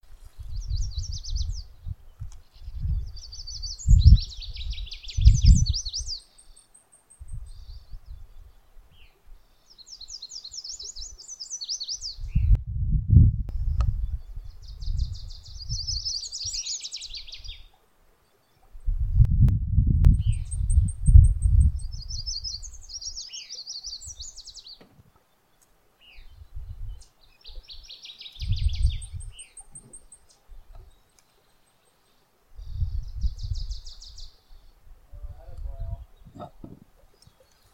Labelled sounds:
American Yellow Warbler (Setophaga aestiva)
- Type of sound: song
- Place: Pilgrim River Bridge, Kougarok Road, Nome Census Area, Alaska, United States
- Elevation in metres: 20
- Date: 2017-06-03 12:00